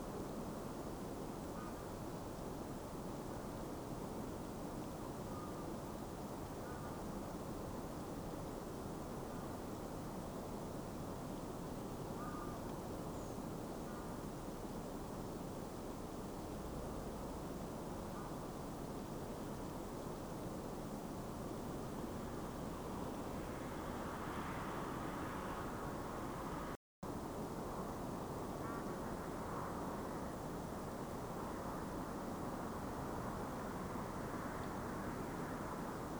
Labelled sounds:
Greylag Goose (Anser anser)
- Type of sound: nocturnal flight call
- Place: Kabeltromlebakken, Grenen, Skagen, Fredrikshavn Kommune, Denmark
- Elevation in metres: 0
- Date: 2020-10-12 03:30
- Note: Recorded with Olympus LS-P4 and Primo EM-172 microphones Filters used : Fade in, Fade out, Amplify +15dB